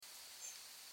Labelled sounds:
Spotted Flycatcher (Muscicapa striata)
- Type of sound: nocturnal flight call
- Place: Herbignac, Loire-Atlantique, Pays de la Loire, France
- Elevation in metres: 0
- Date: 2020-08-18 01:00
- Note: Après discussions, il s'agirait bien d'un Gobemouche gris. After discussions, it would be a Spotted Flycatcher